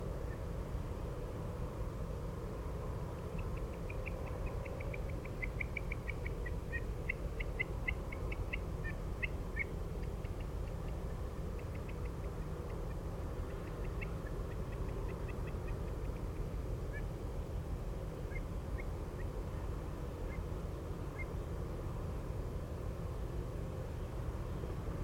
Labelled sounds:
Pied Avocet (Recurvirostra avosetta)
- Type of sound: nocturnal flight call
- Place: Devesa de L'Albufera, Valencia, Spain
- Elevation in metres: 0
- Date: 2023-06-23 04:30